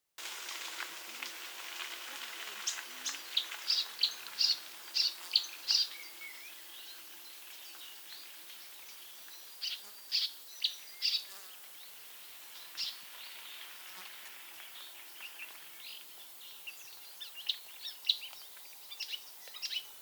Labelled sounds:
Marsh Warbler (Acrocephalus palustris)
- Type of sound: imitation, song, imitations
- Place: Murnauer Moos, Ramsach W Ähndl, near Murnau am Staffelsee, Garmisch-Partenkirchen, Oberbayern, Bayern, Germany
- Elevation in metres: 600
- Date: 2014-06-09 07:47